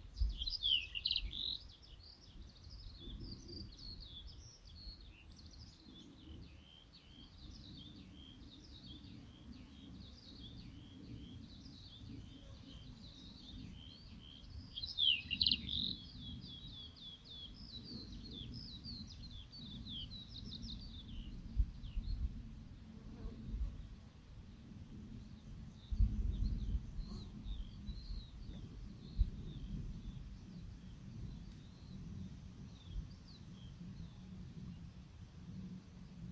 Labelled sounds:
Black-headed Bunting (Emberiza melanocephala)
- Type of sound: song